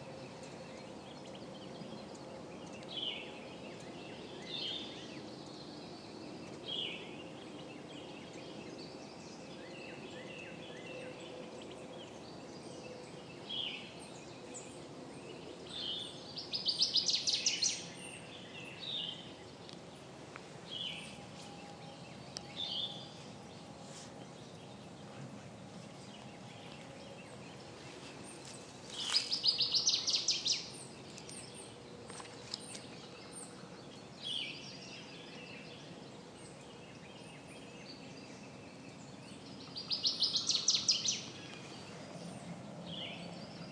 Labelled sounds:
Northern Waterthrush (Parkesia noveboracensis)
- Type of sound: song